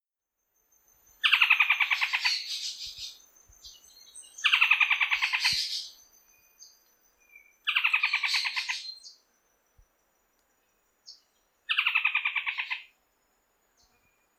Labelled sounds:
Chiriqui Foliage-gleaner (Automolus exsertus)
- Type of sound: song
- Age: adult
- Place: Esquipulas, Quepos. Puntarenas, Costa Rica
- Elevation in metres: 260
- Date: 2020-04-12 08:00
- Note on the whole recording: Recorded at close range